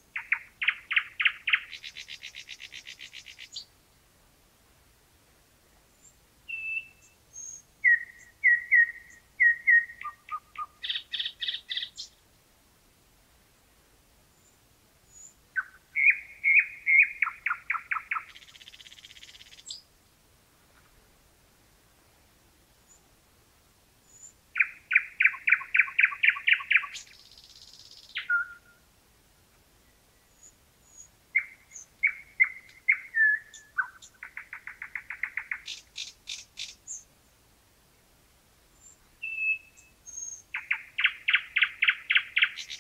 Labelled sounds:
Thrush Nightingale (Luscinia luscinia)
- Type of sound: song